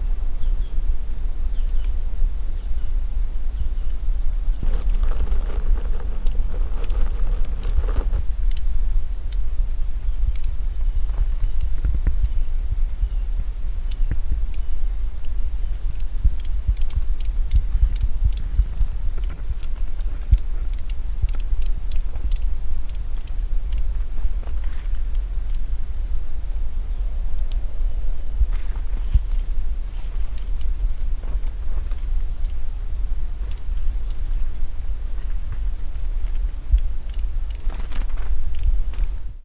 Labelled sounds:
Pearled Treerunner (Margarornis squamiger)
- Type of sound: call
- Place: Pacoyan Property, Carpish Mountains, Peru
- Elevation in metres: 2850
- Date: 2009-10-22 17:40